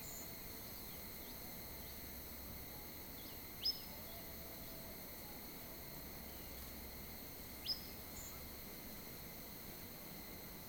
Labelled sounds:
Cardinal Myzomela (Myzomela cardinalis)
- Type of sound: call